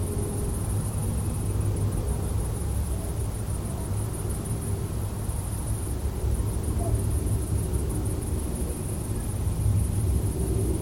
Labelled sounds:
Eurasian Whimbrel (Numenius phaeopus)
- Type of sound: nocturnal flight call
- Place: Fléron, Liège, Wallonie, Belgium
- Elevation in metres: 200
- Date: 2021-08-02 01:30